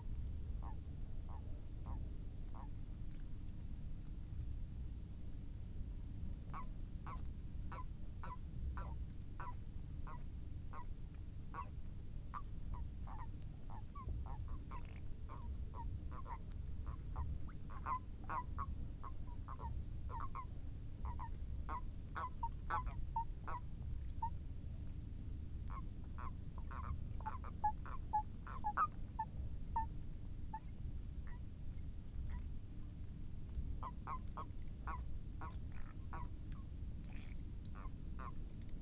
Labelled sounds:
Common Toad (Bufo bufo)
- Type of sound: advertisement call